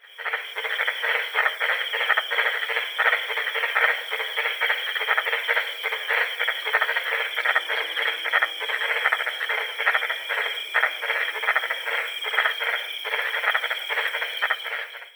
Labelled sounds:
White-lipped Tree Frog (Nyctimystes infrafrenatus)
- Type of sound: advertisement call
- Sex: male
- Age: adult
- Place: Julatten, Mareeba Shire, Queensland, Australia
- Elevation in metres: 400
- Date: 2014-12-29 21:07
- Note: large chorus